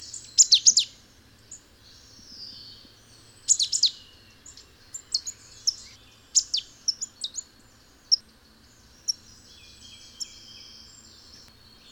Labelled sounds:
Marsh Tit (Poecile palustris)
- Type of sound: call
- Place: Séméac, Hautes-Pyrénées, Occitanie, France
- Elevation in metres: 340
- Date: 2019-04-15 08:00